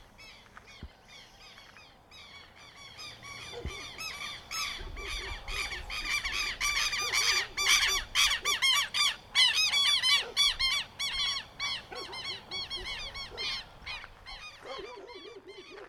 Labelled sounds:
Southern Lapwing (Vanellus chilensis)
- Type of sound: flight call
- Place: Mina Clavero, Córdoba, Argentina
- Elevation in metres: 900
- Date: 2021-10-09 07:00
- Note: Camino a la Gloria a 200mt de los Arroyos los Sauces